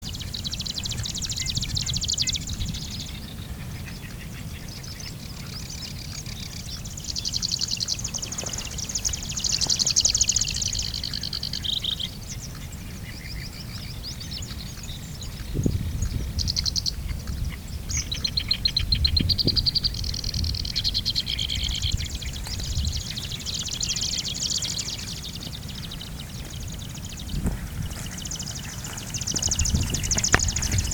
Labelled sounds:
Marsh Grassbird (Helopsaltes pryeri)
- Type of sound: song
- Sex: male
- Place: Khasanskiy rayon, Primorskiy kray, Russian Federation
- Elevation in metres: 0
- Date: 2015-06-19 08:30